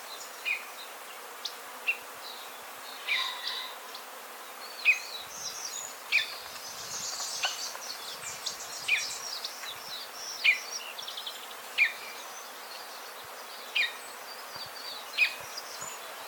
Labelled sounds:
Bullock's Oriole (Icterus bullockii)
- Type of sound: call
- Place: Yolo Bypass Wildlife Area, Yolo County, CA, United States
- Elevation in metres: 0
- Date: 2020-04-18 08:30